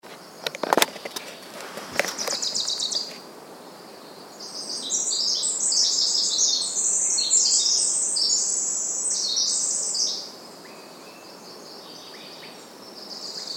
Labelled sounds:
Pacific Wren (Troglodytes pacificus)
- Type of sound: song
- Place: Amanda Park, Grays Harbor County, Washington, United States
- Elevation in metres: 100
- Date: 2018-06-06 09:30